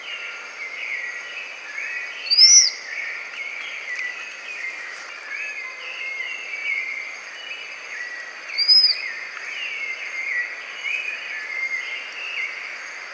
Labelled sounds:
Striped Owl (Asio clamator)
- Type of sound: call
- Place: Ancón (near Panama), Panama, Panama
- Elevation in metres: 80
- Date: 2014-04-06 05:30
- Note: Frequencies below 2k rolled off, intervals shortened by half, amplified to -1db